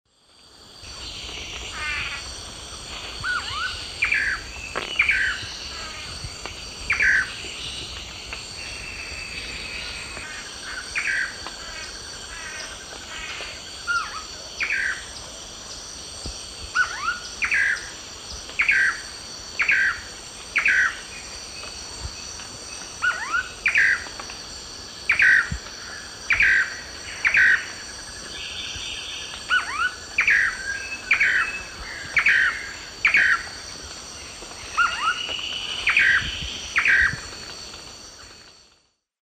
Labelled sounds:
Blue-backed Manakin (Chiroxiphia pareola)
- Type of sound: song
- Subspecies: napensis
- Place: Orellana: 'Tiputini Biodiversity Station', Ecuador
- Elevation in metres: 235
- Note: Moore et al. 2013: Bird Sounds of Ecuador DVD Similar to natural song